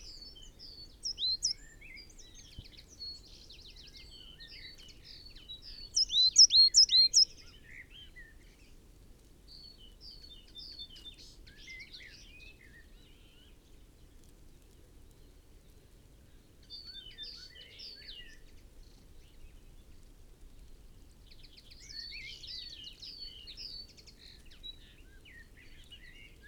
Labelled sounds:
Coal Tit (Periparus ater)